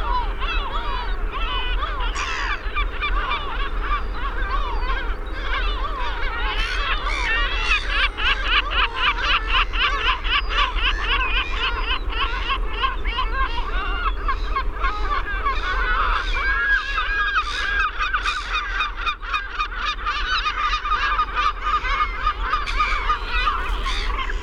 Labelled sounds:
Black-headed Gull (Chroicocephalus ridibundus)
- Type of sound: call